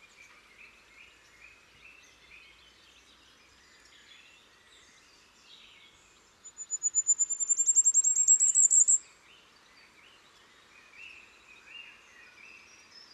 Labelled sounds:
Common Firecrest (Regulus ignicapilla)
- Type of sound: song